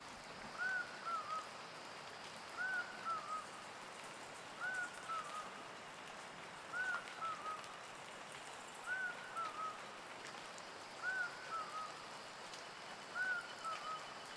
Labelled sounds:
Laughing Falcon (Herpetotheres cachinnans)
- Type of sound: call, song
- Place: San Carlos, Alajuela Province, Costa Rica
- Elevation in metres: 50
- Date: 2018-11-28 17:00
- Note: Recorded with rain. ME66+H5N